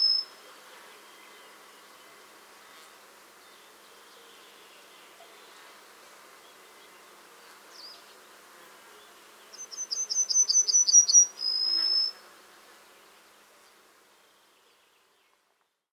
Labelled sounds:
Yellowhammer (Emberiza citrinella)
- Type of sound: song